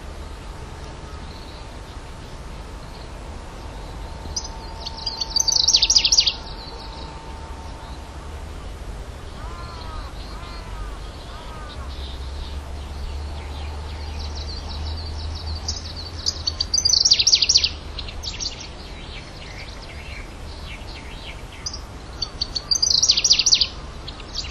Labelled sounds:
Middendorff's Grasshopper Warbler (Helopsaltes ochotensis)
- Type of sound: song